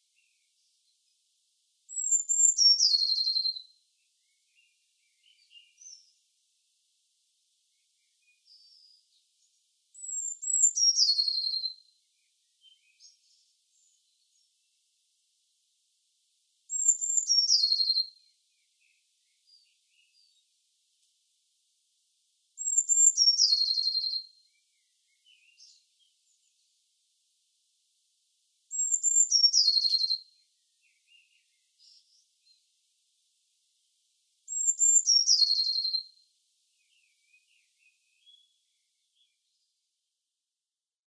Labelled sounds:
Eurasian Blue Tit (Cyanistes caeruleus)
- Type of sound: song